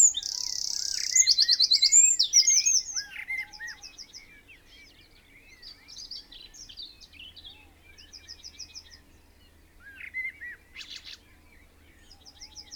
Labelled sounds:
Common Blackbird (Turdus merula)